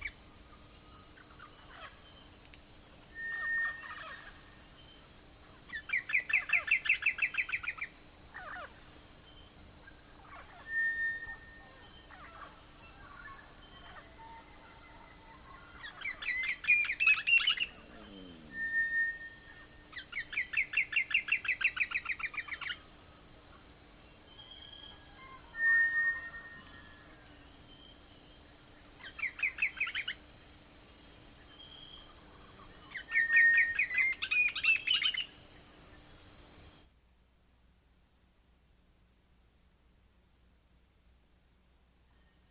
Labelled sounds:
Dusky Antbird (Cercomacroides tyrannina)